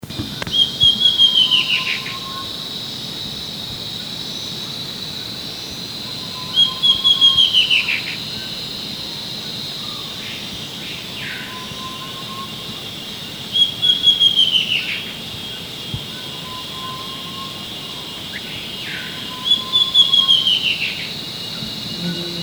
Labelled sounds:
Southern Chestnut-tailed Antbird (Sciaphylax hemimelaena)
- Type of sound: song
- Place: Right bank of Rio Teles Pires, Jacareacanga, Para, Brazil
- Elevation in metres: 170
- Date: 2008-09-27 08:25